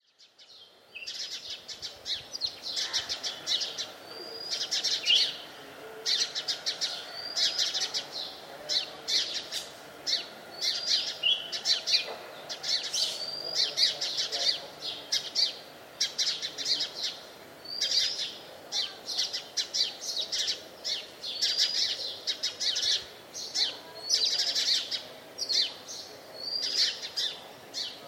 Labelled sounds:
House Sparrow (Passer domesticus)
- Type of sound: call
- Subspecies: indicus
- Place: Kothrud, Pune, Maharashtra, India
- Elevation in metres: 600
- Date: 2011-01-18 07:04
- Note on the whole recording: Continuous chattering of sparrows. High whistle of magpie robin can be heard about every 3 seconds in the background.. Habitat: Suburban residential